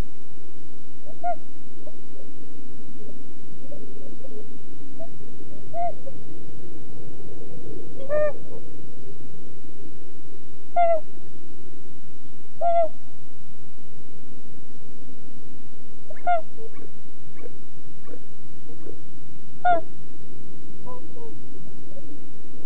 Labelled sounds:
Whooper Swan (Cygnus cygnus)
- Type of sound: call